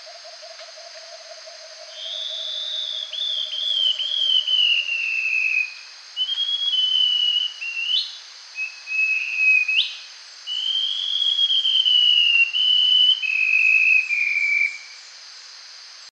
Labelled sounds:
Black Shama (Copsychus cebuensis)
- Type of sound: call, song
- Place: Nug-As Forest, Alcoy, Cebu, Central Visayas, Philippines
- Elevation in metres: 750
- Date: 2020-03-01 06:15